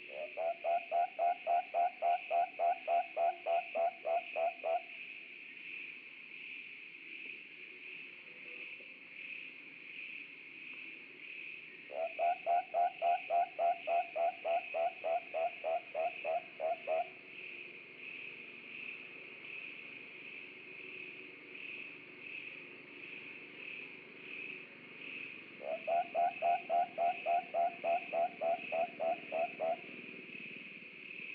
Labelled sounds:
Alor Boobook (Ninox plesseni)
- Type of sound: song